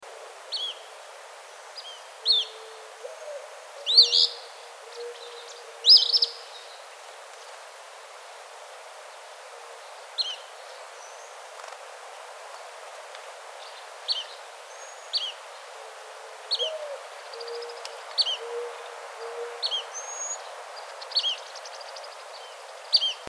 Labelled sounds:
Eastern Phoebe (Sayornis phoebe)
- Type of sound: call, song
- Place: Cottonwood Canyon, Las Animas County, Colorado, United States
- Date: 2007-04-20 10:50